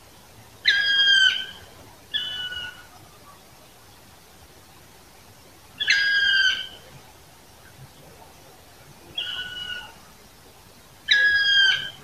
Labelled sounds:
Black Woodpecker (Dryocopus martius)